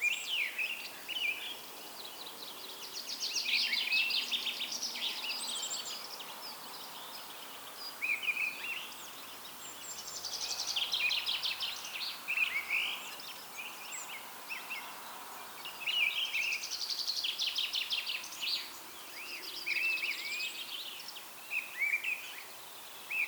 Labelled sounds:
Mistle Thrush (Turdus viscivorus)
- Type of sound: song